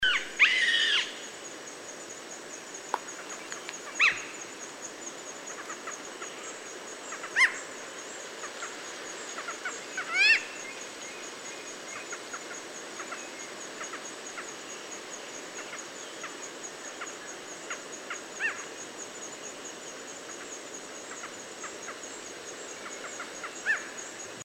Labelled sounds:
Racket-tailed Roller (Coracias spatulatus)